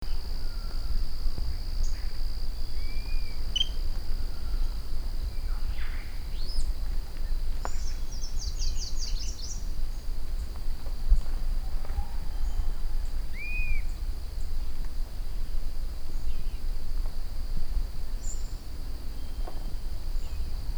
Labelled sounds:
Scale-crested Pygmy Tyrant (Lophotriccus pileatus)
- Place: Distrito Metropolitano de Quito, Pichincha, Parroquia Nanegalito, Nueva Granada, Hacienda Los Yumbos, Ecuador
- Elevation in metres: 1600
- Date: 2020-07-10 07:08